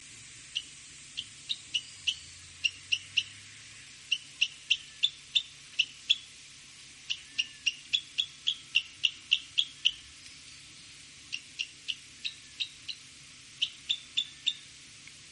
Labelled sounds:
Eared Pygmy Tyrant (Myiornis auricularis)
- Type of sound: call
- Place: Salseiro, Vidal Ramos, Santa Catarina, Brazil
- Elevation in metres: 450
- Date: 2011-09-03